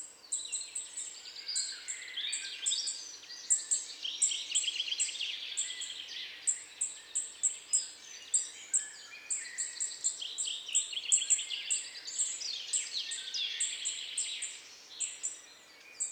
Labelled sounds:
Hawfinch (Coccothraustes coccothraustes)
- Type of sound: call